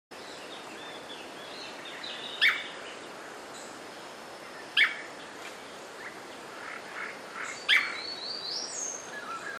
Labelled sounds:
Blue Manakin (Chiroxiphia caudata)
- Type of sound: call
- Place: Paranaguá, Paranaguá, Parana, Brazil
- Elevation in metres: 10
- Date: 2011-06-24 08:30